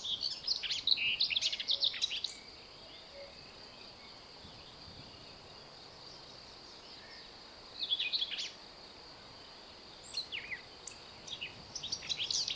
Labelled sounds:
Common Whitethroat (Curruca communis)